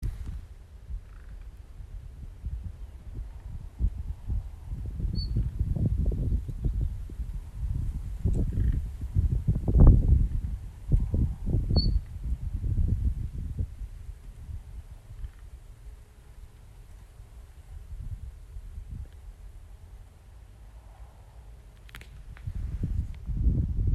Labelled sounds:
Thrush Nightingale (Luscinia luscinia)
- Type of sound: call
- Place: Strängnäs Municipality, Södermanlands län, Sweden
- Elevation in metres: 20
- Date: 2019-07-07 9:32